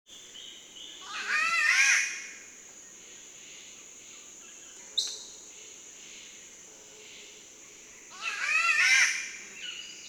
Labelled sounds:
Spotted Catbird (Ailuroedus maculosus)
- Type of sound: call
- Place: Lake Eacham, Atherton Tableland Qld, Australia
- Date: 2011-12-22 17:47